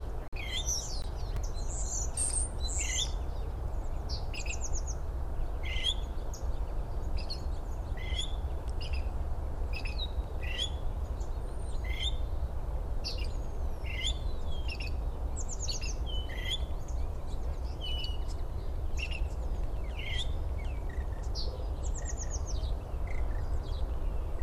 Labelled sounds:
Great Grey Shrike (Lanius excubitor)
- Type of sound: song
- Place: Dahme-Spreewald (near Heidesee), Brandenburg, Germany
- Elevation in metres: 40
- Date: 2014-03-12 07:15